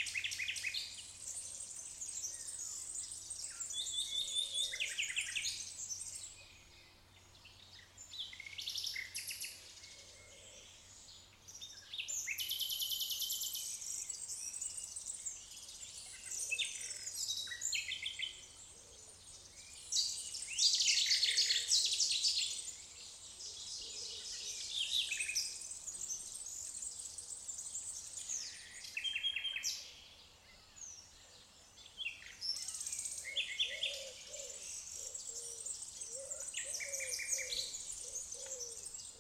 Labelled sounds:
Common Nightingale (Luscinia megarhynchos)
- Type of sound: song